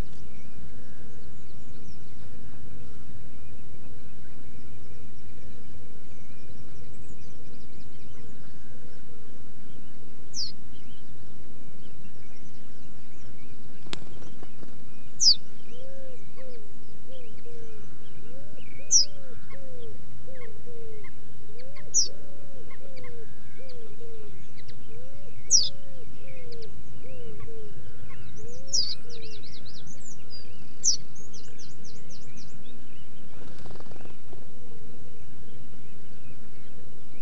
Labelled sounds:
Common Reed Bunting (Emberiza schoeniclus)
- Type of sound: flight call